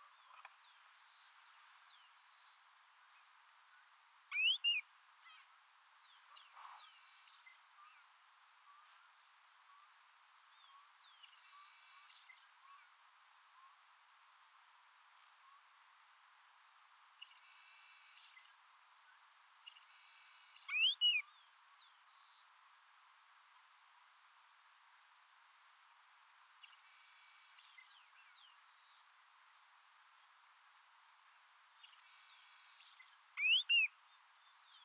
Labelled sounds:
Black-billed Shrike-Tyrant (Agriornis montanus)
- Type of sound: song